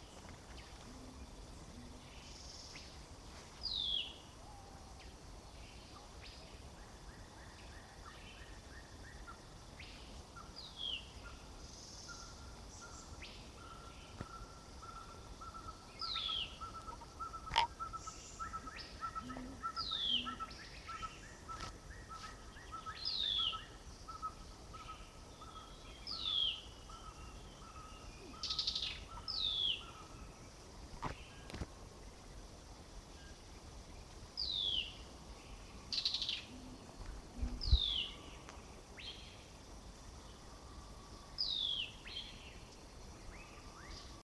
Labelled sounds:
Dark-necked Tailorbird (Orthotomus atrogularis)